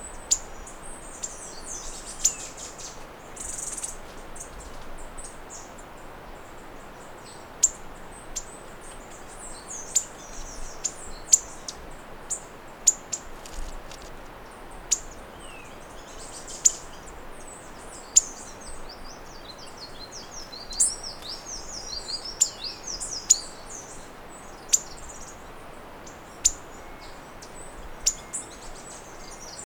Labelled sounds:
Grey-hooded Bush Tanager (Cnemoscopus rubrirostris)
- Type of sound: call